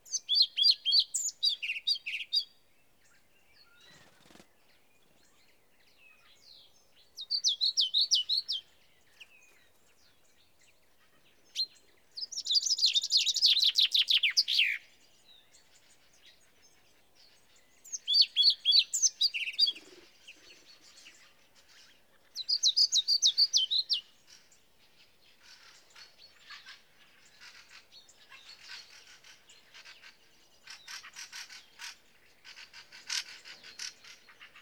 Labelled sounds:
European Pied Flycatcher (Ficedula hypoleuca)
- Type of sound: song